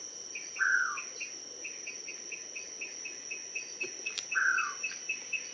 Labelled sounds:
Ocellated Poorwill (Nyctiphrynus ocellatus)
- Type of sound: song
- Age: adult
- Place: Sinop, Mato Grosso, Estrada Clotilde, Brazil
- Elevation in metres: 380
- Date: 2022-09-20 18:46
- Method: in the hand